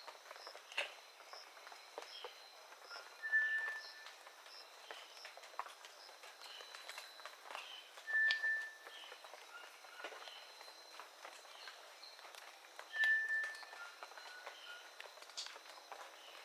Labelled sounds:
Cinereous Tinamou (Crypturellus cinereus)
- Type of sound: song